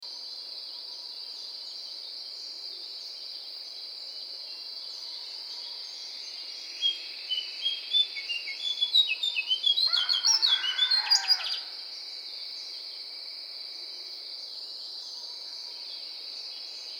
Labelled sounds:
Lesser Shortwing (Brachypteryx leucophris)
- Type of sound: song
- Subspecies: leucophris
- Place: Gunung Rinjani, above Senaru, Lombok, West Nusa Tenggara, Indonesia
- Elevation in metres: 650
- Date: 2012-11-14 05:33
- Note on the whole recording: Almost certainly the same indiviudal as on XC166497